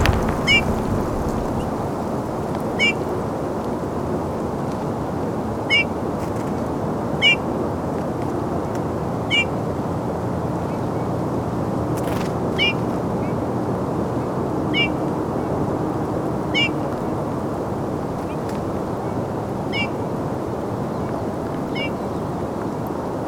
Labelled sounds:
Eurasian Bullfinch (Pyrrhula pyrrhula)
- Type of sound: call